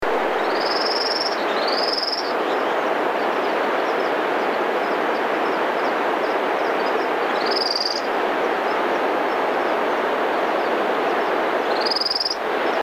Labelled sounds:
Eye-ringed Thistletail (Asthenes palpebralis)
- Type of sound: song
- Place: Satipo road, Junin, Peru
- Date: 2004-06-12